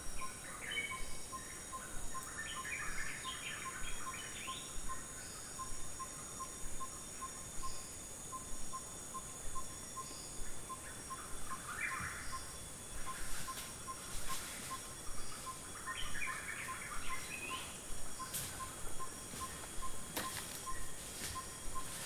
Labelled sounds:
Yellow-rumped Tinkerbird (Pogoniulus bilineatus)
- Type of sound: song